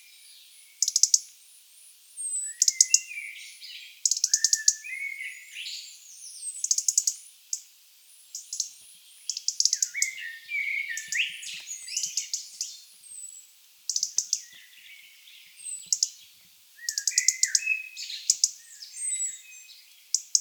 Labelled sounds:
European Robin (Erithacus rubecula)
- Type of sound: alarm call